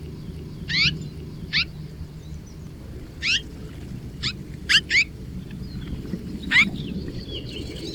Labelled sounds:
Red-rumped Swallow (Cecropis daurica)
- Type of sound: flight call
- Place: Cala Moresca, Monte Argentario, Grosseto, Italy
- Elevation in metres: 200
- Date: 2010-07-20 06:00